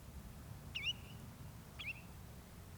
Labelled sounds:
Spotted Redshank (Tringa erythropus)
- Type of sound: flight call
- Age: adult
- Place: Gmina Krzywiń (near Jerka), Kościan County, Greater Poland Voivodeship, Poland
- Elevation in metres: 70
- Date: 2021-08-10 10:30
- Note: Flooded meadows in small river valley. Recorder Zoom H5+Sennheiser MKE600. No edit